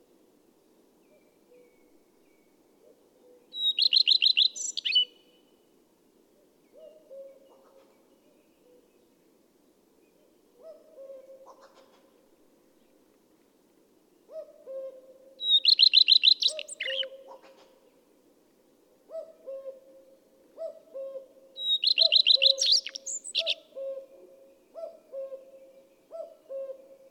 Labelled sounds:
Common Redstart (Phoenicurus phoenicurus)
- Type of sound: song